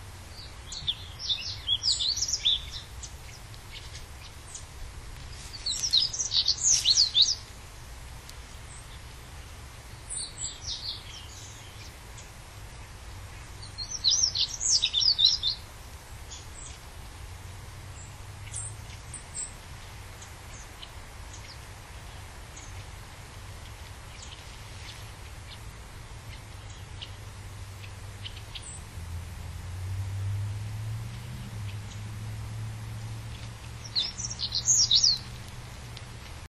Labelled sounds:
Sooty Fox Sparrow (Passerella unalaschcensis)
- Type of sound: song